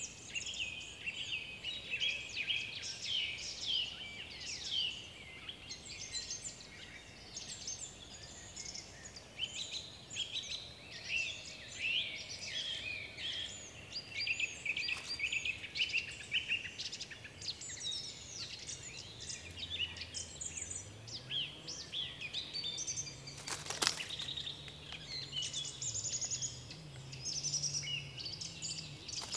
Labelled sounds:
Song Thrush (Turdus philomelos)
- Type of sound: song